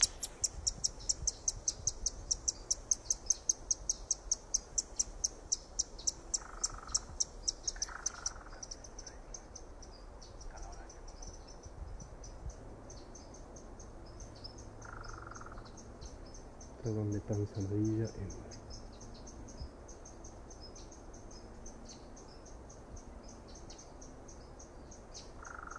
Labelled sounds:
Violet-capped Woodnymph (Thalurania glaucopis)
- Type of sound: song